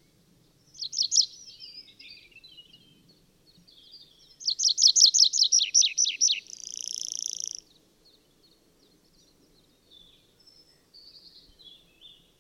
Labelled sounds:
Tree Pipit (Anthus trivialis)
- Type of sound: song